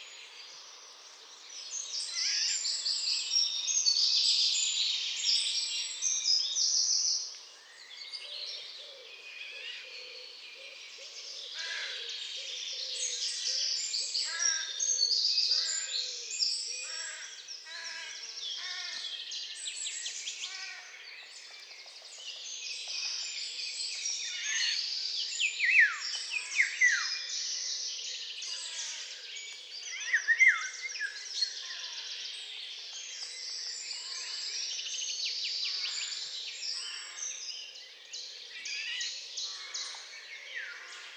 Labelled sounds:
Eurasian Golden Oriole (Oriolus oriolus)
- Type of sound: song